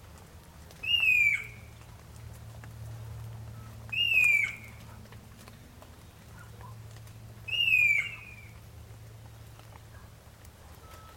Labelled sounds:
Ocellated Tapaculo (Acropternis orthonyx)
- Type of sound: song